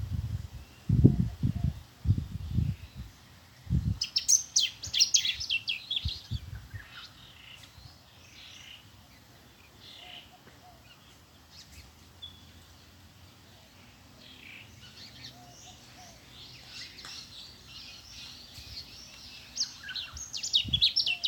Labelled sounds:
Lemon-bellied Flyrobin (Microeca flavigaster)
- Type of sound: song